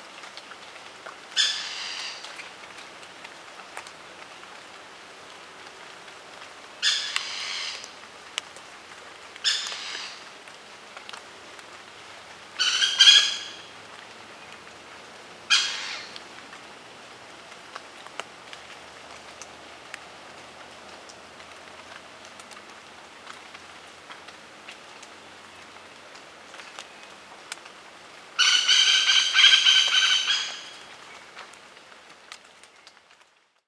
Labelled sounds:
Whitehead's Broadbill (Calyptomena whiteheadi)